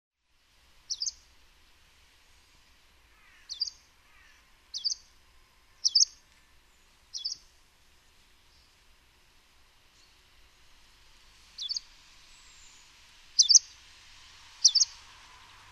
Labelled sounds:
Hume's Leaf Warbler (Phylloscopus humei)
- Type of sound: call
- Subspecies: humei
- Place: Arrondissement Antwerpen (near Aartselaar), Antwerpen, Vlaams Gewest, Belgium
- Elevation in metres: 20
- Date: 2022-01-21 14:30
- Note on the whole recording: Vagrant. Has been present since a few days